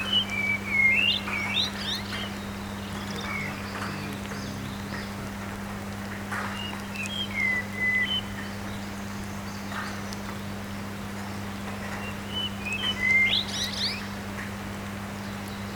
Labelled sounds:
White-throated Rock Thrush (Monticola gularis)
- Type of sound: song